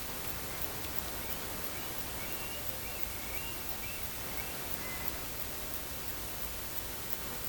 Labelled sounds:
Eurasian Stone-curlew (Burhinus oedicnemus)
- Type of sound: nocturnal flight call
- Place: Rebigue, Haute-Garonne, Occitanie, France
- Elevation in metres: 280
- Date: 2021-03-27 20:00